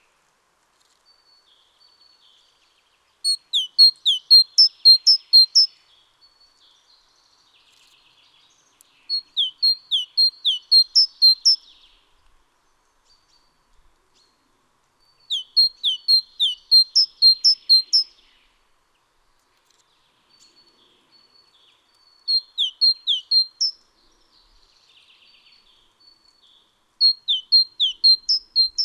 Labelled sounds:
Great Tit (Parus major)
- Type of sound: song